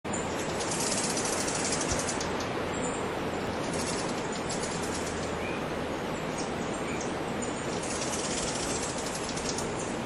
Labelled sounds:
White-browed Hemispingus (Kleinothraupis auricularis)
- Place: Esperanza, Manu Road, Cuzco, Peru
- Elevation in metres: 2820
- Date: 2006-04-27 7:40